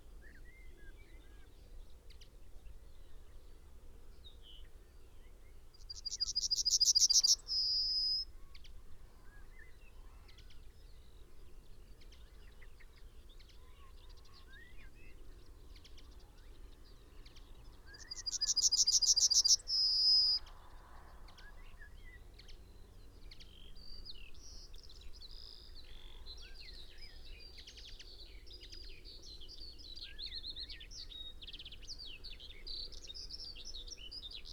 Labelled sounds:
Yellowhammer (Emberiza citrinella)
- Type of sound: song